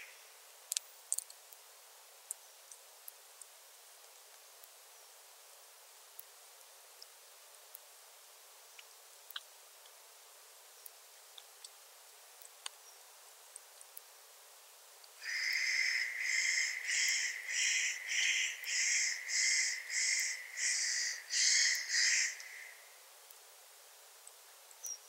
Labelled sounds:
Spotted Nutcracker (Nucifraga caryocatactes)
- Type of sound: call